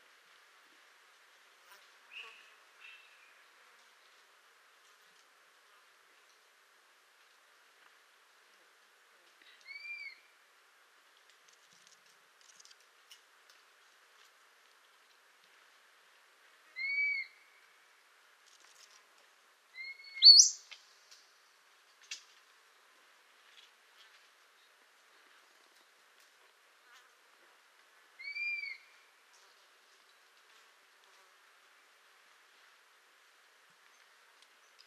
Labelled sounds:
Pacific-slope Flycatcher (Empidonax difficilis)
- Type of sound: call